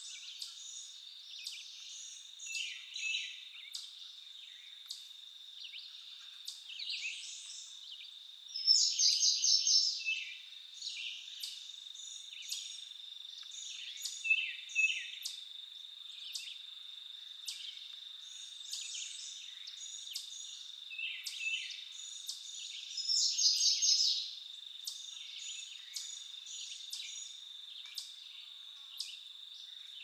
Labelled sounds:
Tufted Titmouse (Baeolophus bicolor)